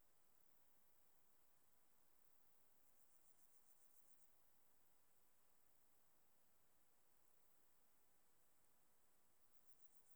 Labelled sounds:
Uhagon's Grasshopper (Omocestus uhagonii)
- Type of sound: calling song